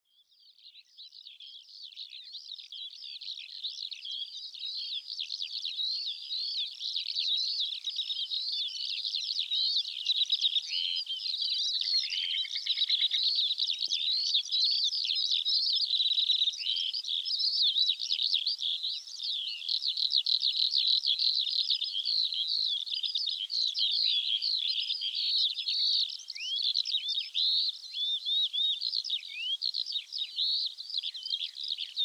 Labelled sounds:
Eurasian Skylark (Alauda arvensis)
- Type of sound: song
- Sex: male
- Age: adult
- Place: Ede, Ede, Gelderland, Netherlands
- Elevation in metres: 40
- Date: 2022-05-06 08:55
- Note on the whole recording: female Cuckoo calling twice